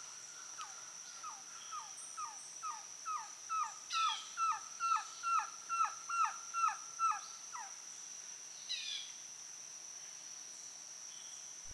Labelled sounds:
Green-backed Trogon (Trogon viridis)
- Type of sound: song